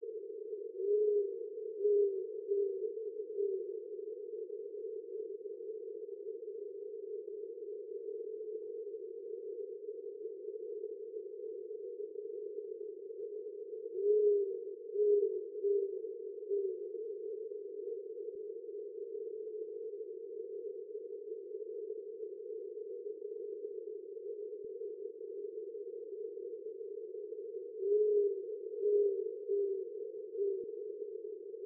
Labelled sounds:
Eared Dove (Zenaida auriculata)
- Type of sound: song
- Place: José de la Quintana, Santa María, Córdoba, Argentina
- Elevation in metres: 500
- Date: 2023-07-29 11:00